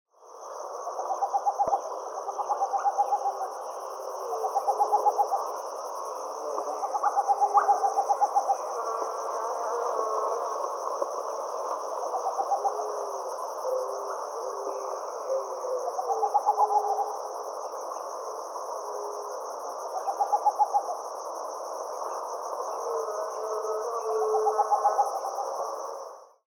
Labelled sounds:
Tropical Screech Owl (Megascops choliba)
- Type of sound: song
- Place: North-east of Taco Pozo, Chaco, Argentina
- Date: 2013-10-22 19:00